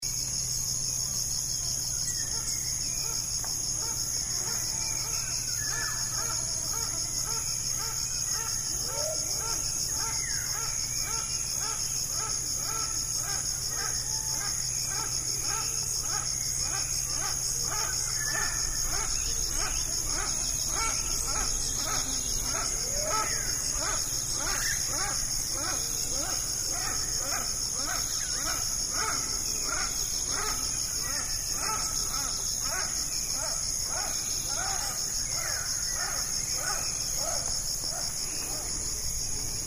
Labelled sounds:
Knobbed Hornbill (Rhyticeros cassidix)
- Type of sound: flight call
- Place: Pulau Batudaka, Togian Islands, nr Unauna, Indonesia
- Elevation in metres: 80
- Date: 2011-06-22 17:20